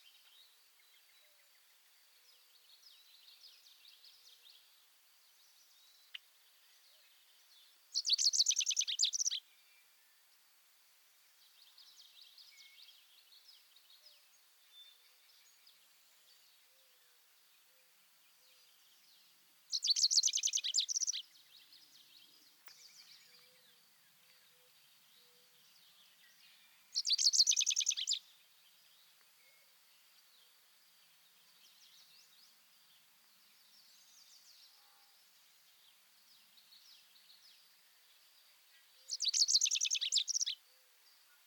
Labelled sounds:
Rufous-crowned Sparrow (Aimophila ruficeps)
- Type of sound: song